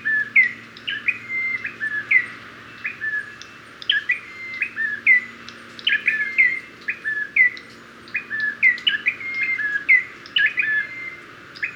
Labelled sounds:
Rufous-tailed Tailorbird (Orthotomus sericeus)
- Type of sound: song